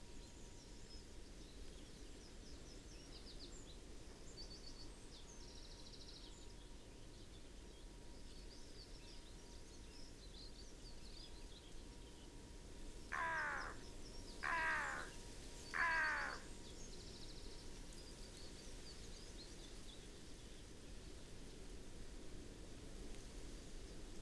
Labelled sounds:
Carrion Crow (Corvus corone)
- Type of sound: call